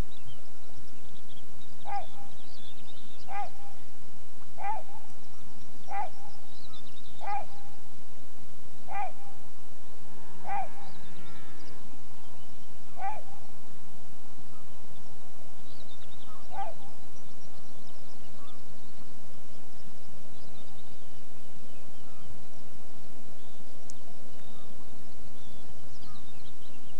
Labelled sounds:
Great Black-backed Gull (Larus marinus)
- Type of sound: flight call